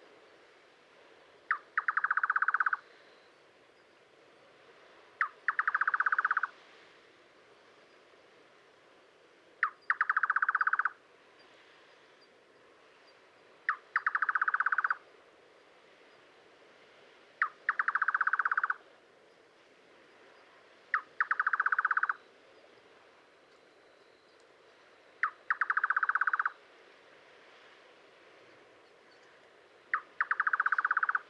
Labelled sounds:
Madagascar Nightjar (Caprimulgus madagascariensis)
- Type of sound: song